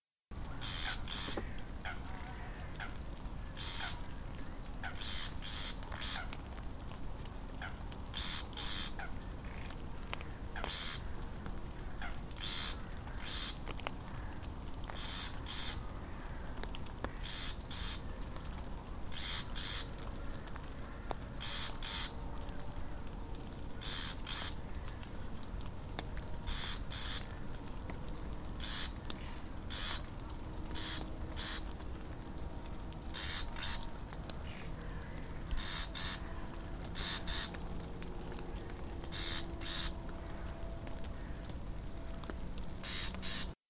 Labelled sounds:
Common Nightingale (Luscinia megarhynchos)
- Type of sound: begging call
- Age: juvenile
- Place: Tübingen (near Rottenburg am Neckar), Tübingen, Baden-Württemberg, Germany
- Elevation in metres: 340
- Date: 2015-07-23 06:00
- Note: some adult calls too